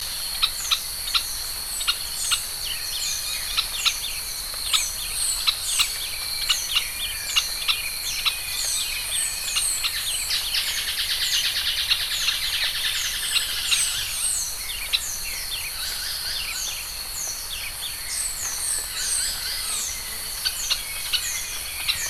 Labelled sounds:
Striated Softtail (Thripophaga macroura)
- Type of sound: call
- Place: Boa Nova humid area, Bahia, Brazil
- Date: 2004-02-05 05:00
- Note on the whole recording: ID certainty 100%. (Archiv. tape 307 side A track 46 seq. A)